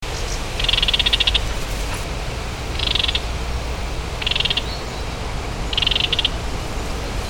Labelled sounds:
Great Reed Warbler (Acrocephalus arundinaceus)
- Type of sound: alarm call
- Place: Czarnocin, Gmina Stepnica, Województwo zachodniopomorskie, Poland
- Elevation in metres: 0
- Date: 2017-07-02 19:00